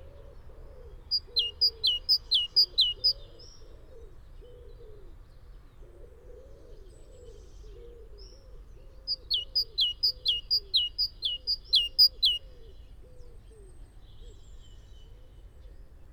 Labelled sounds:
Great Tit (Parus major)